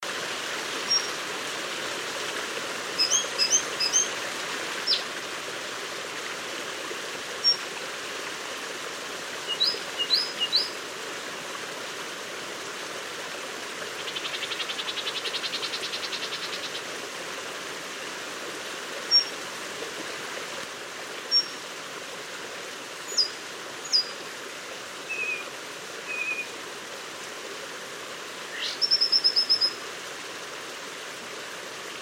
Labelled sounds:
Slaty-backed Forktail (Enicurus schistaceus)
- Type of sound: song
- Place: Doi Inthanon National Park, Chiang Mai, Thailand
- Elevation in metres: 1600
- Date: 2015-02-21 08:00